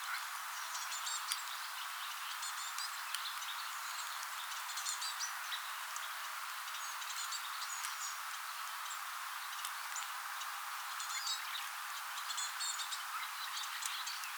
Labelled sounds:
Coal Tit (Periparus ater)
- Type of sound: song
- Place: Rechka Mishiha village at Baikal Ringing Station, Tankhoy, Irkutsk, Russian Federation
- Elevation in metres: 461
- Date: 2018-05-27 14:14